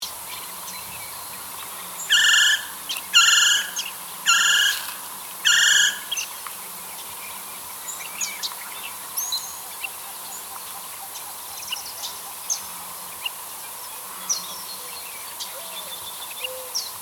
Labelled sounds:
Gila Woodpecker (Melanerpes uropygialis)
- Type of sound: call
- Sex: male
- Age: adult
- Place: Imperial National Wildlife Refuge, Yuma County, Arizona, United States
- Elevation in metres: 60
- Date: 2021-04-14 06:30
- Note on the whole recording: About 25m away in large willow over a marsh